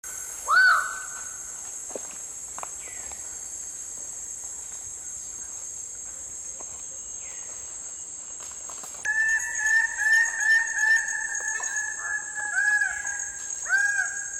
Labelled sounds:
Greater Bird-of-paradise (Paradisaea apoda)
- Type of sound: song
- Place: Boys Town Road, Kiunga, Western Province, Papua New Guinea
- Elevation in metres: 60
- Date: 1996-08-04 18:00
- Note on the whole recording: Display tree. Reference: NG2: 5:30-6:11-9:30